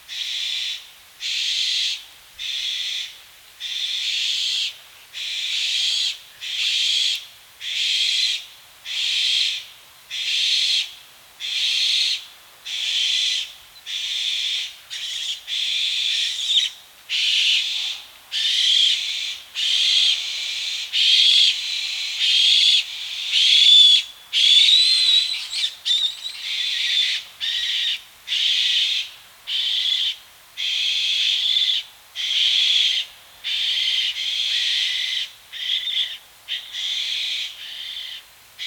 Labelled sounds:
Australian Masked Owl (Tyto novaehollandiae)
- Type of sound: begging call, call
- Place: Long Point, Campbelltown City Council, New South Wales, Australia
- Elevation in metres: 40
- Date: 2017-07-30 07:00
- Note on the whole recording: Feeding event. Two juveniles begging, one adult delivering a prey item (rat)